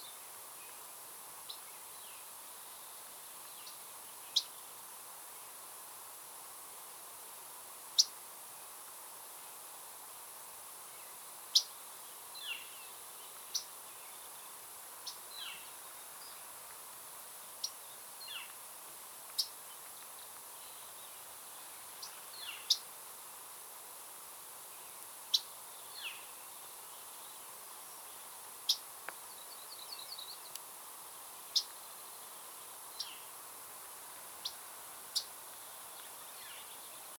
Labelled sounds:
Audubon's Warbler (Setophaga auduboni)
- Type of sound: call